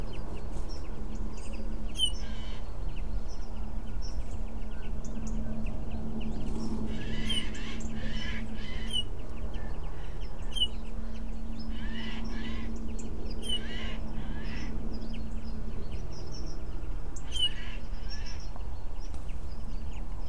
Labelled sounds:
Eurasian Bullfinch (Pyrrhula pyrrhula)
- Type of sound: call
- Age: adult
- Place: Carolles, Manche, Normandie, France
- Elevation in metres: 70
- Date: 2022-10-12 09:00